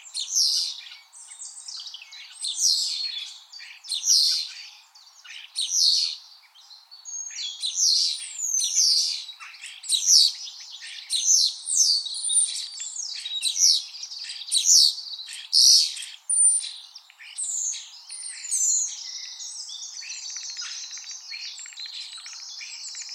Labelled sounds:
Common Starling (Sturnus vulgaris)